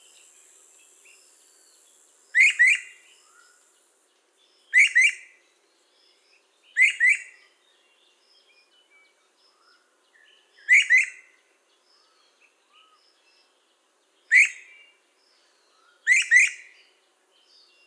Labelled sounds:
Greater Necklaced Laughingthrush (Pterorhinus pectoralis)
- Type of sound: call